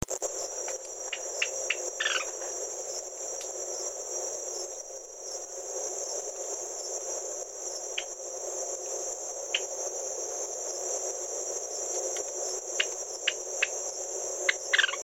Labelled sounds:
Smoky-fronted Tody-Flycatcher (Poecilotriccus fumifrons)
- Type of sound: song
- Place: Alto Alegre do Pindaré, Maranhao, Brazil
- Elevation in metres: 20
- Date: 2011-07-08 10:30